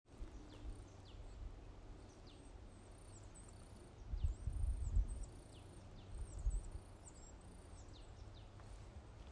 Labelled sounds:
Coal Tit (Periparus ater)
- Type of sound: aberrant
- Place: Günser Gebirge, Austria
- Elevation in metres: 700
- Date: 2023-02-17 13:00